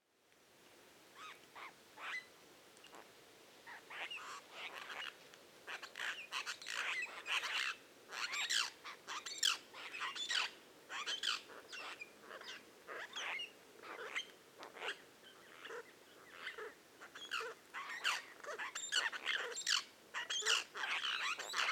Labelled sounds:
Apostlebird (Struthidea cinerea)
- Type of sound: call
- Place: Mount Moffatt, Maranoa Regional, Queensland, Australia
- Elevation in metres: 650
- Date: 2018-08-22 08:30